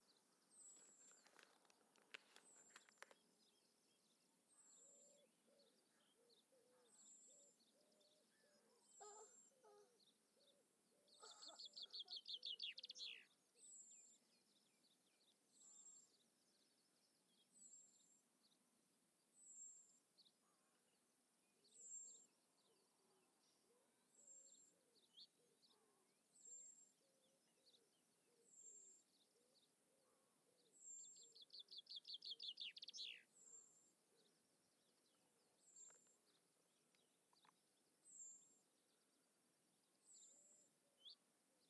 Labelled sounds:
Yellowhammer (Emberiza citrinella)
- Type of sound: call
- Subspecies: caliginosa
- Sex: male
- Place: Skitham, Fylde, Lancashire, England, United Kingdom
- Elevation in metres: 10
- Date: 2015-07-03 07:30